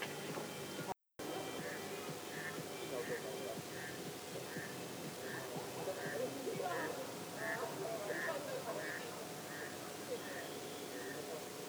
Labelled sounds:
Mallard (Anas platyrhynchos)
- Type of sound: nocturnal flight call